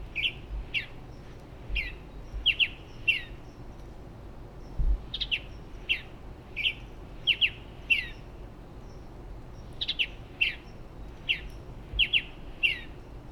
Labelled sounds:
Western Bluebird (Sialia mexicana)
- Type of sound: song